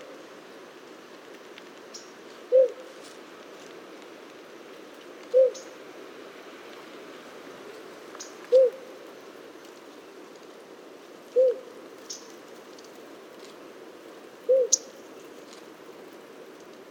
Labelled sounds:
Russet-crowned Motmot (Momotus mexicanus)
- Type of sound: call